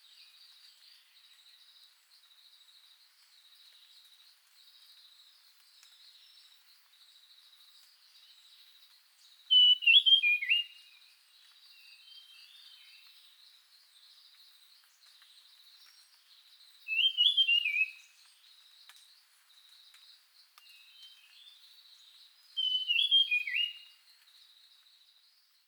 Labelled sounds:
Rufous-throated Fulvetta (Schoeniparus rufogularis)
- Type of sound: song